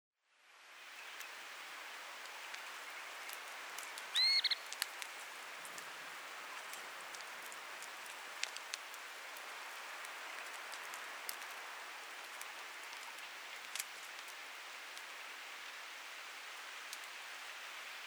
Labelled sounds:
Cliff Flycatcher (Hirundinea ferruginea)
- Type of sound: call
- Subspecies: pallidior
- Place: Refugio Los Volcanes, Bolivia
- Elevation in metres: 1100
- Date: 2016-09-06 12:30
- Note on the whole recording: Natural calls given from a bird (same as in XC348817) about 1-2m up in small trees in lodge clearing